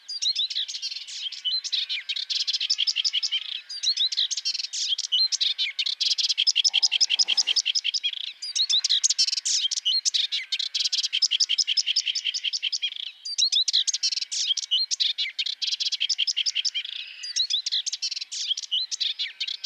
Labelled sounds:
Melodious Warbler (Hippolais polyglotta)
- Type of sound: song
- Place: Forêt Domaniale des Trois Pignons (near Arbonne-la-Forêt), Seine-et-Marne, Île-de-France, France
- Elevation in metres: 70
- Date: 2019-05-19 07:00